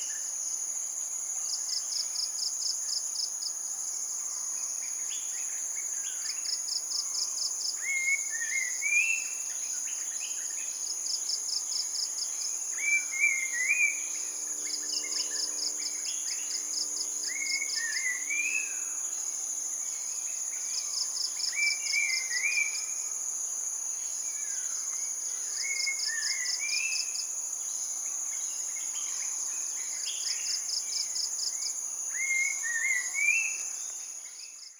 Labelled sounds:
Abbott's Babbler (Malacocincla abbotti)
- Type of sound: song